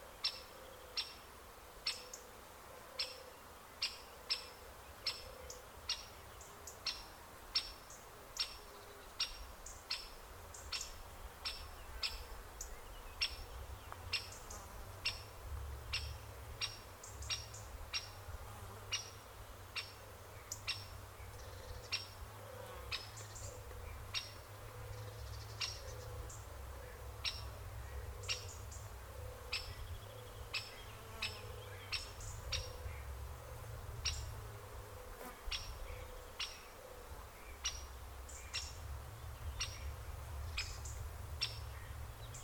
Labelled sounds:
Great Spotted Woodpecker (Dendrocopos major)
- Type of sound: call